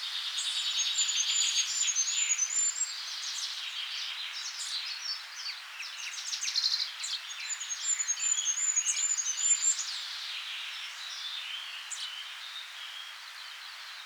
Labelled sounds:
Goldcrest (Regulus regulus)
- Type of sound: song
- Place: Gedesby Skov(woods)_center, Denmark
- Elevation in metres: 5
- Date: 2016-05-29 06:10